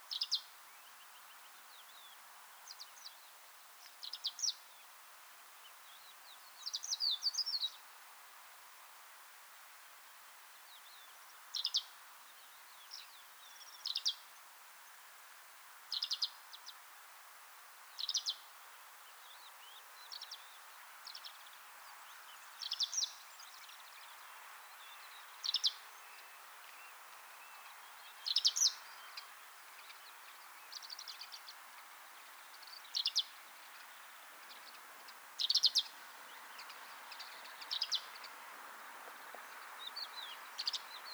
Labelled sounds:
Greater Short-toed Lark (Calandrella brachydactyla)